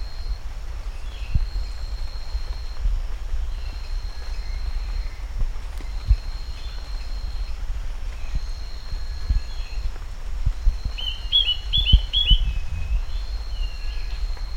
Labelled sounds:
Willis's Antbird (Cercomacroides laeta)
- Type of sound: song